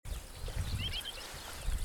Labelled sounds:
Terek Sandpiper (Xenus cinereus)
- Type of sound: call
- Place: Kolshengel, Kazakhstan
- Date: 2009-05-17 14:00
- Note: calls of migrants